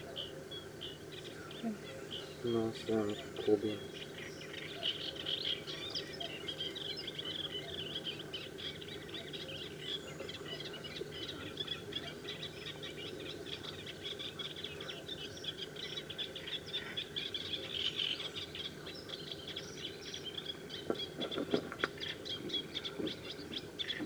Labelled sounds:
European Nightjar (Caprimulgus europaeus)
- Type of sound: song